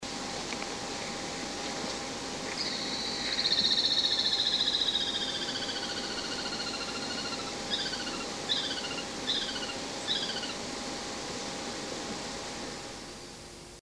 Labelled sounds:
Ash-colored Tapaculo (Myornis senilis)
- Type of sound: song
- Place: Huánuco: Carpish Tunnel, Peru
- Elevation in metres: 2760
- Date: 1983-08-05